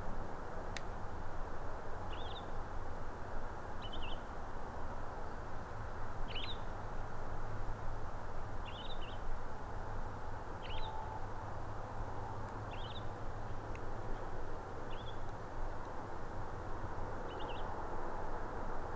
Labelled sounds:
Pine Grosbeak (Pinicola enucleator)